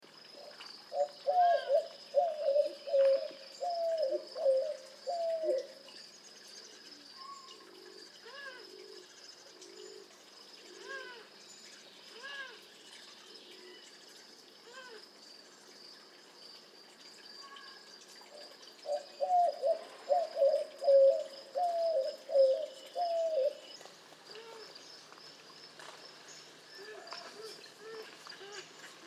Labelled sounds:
Band-tailed Pigeon (Patagioenas fasciata)
- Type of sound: call, song
- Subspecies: fasciata
- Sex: male
- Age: adult
- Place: Portal, Arizona, United States
- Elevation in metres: 1400
- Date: 2022-06-26 14:20
- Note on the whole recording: singing and calling in interaction from canopy of cottonwood, oak, and cypress; somewhat unusual calls after 0:26, also some low growls; (also odd quail calls after 0:08); series of low wooh notes after 0:38; two birds singing nicely at same time after interval shortened at 0:55